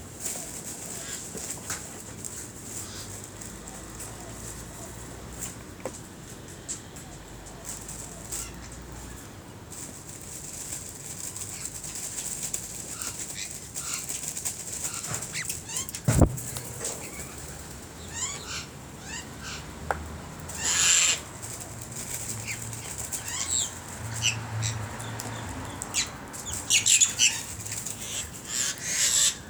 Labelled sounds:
Common Myna (Acridotheres tristis)
- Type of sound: song